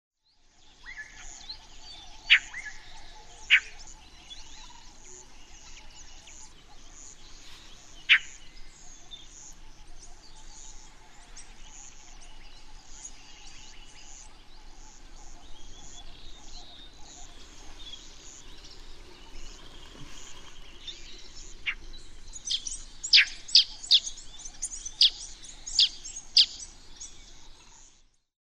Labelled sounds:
Yellow-throated Leaflove (Atimastillas flavicollis)